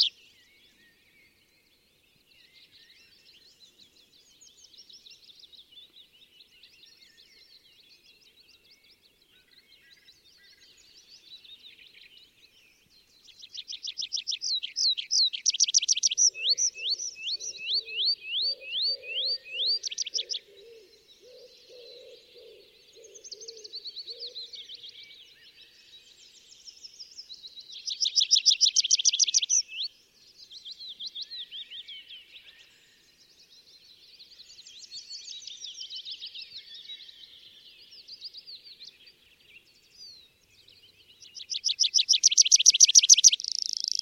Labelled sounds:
Tree Pipit (Anthus trivialis)
- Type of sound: song